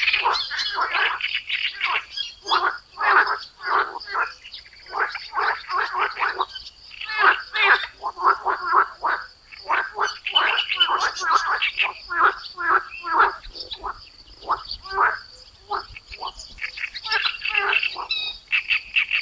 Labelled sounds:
Great Reed Warbler (Acrocephalus arundinaceus)
- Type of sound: song